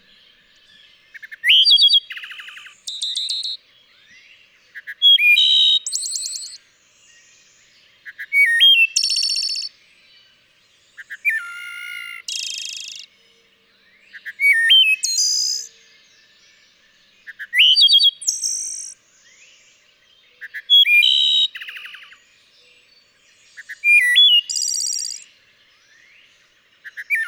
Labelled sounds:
Wood Thrush (Hylocichla mustelina)
- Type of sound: dawn song